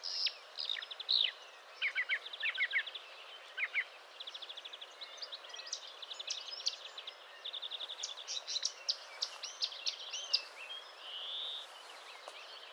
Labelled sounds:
Marsh Warbler (Acrocephalus palustris)
- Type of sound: song